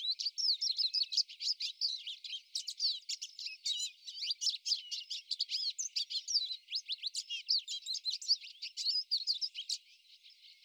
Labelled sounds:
Lesser Goldfinch (Spinus psaltria)
- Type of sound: song